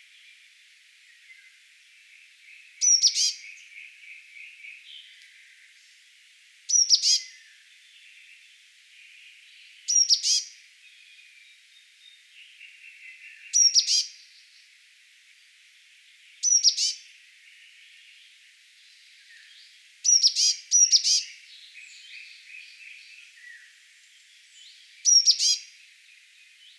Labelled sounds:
Azure Tit (Cyanistes cyanus)
- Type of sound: call